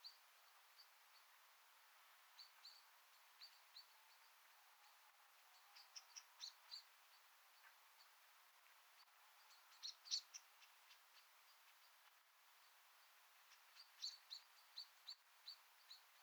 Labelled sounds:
Common Blackbird (Turdus merula)
- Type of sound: call